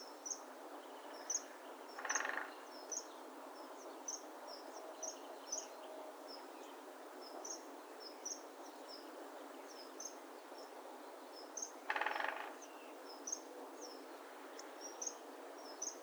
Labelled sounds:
Common Kingfisher (Alcedo atthis)